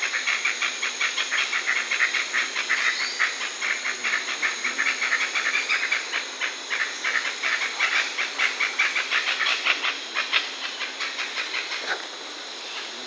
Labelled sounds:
Brown-mandibled Aracari (Pteroglossus mariae)
- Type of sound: call
- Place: North of Los Indios, Federico Roman, Pando Department, Bolivia
- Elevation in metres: 150
- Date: 2021-08-28 09:54